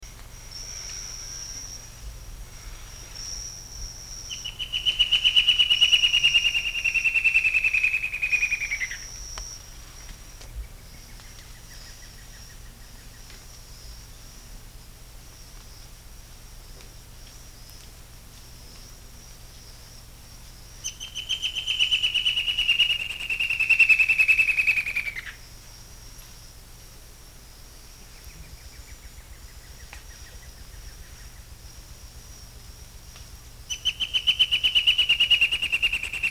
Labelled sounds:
White-browed Antbird (Myrmoborus leucophrys)
- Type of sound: song
- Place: Cristalino Jungle Lodge, MT, Brazil
- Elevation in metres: 240
- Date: 2004-04-17
- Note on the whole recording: Previously published on AVoCet as AV9320. Certainty: 100%. ID determined by: not specifically indicated; recordist normally sees birds recorded and indicates if any question; matches XC cuts. GPS: Google Earth. Habitat: forest edge